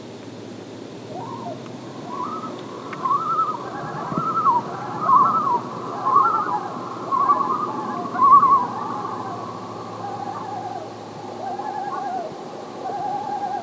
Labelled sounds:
Common Loon (Gavia immer)
- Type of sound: call
- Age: adult
- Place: Parker Pond boat launch, Vienna, Kennebec County, Maine, United States
- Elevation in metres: 110
- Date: 2020-09-20 22:10
- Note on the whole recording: Yodels and wails from multiple common loons recorded at a distance of at least several hundred meters. The birds were on the water to the south of the boat launch. Equipment: Sony PCM-M10, Sennheiser ME62, and a Telinga 22 inch parabola hand-held. Edits: trimmed and normalized to -3 dB. Minor handling noise is also audible